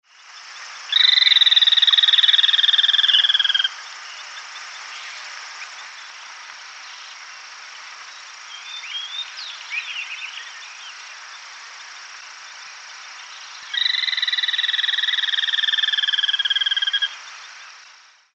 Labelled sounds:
Rufous-faced Crake (Laterallus xenopterus)
- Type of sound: song
- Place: Mbaracayu, Aguara nu, Canindeyu, Paraguay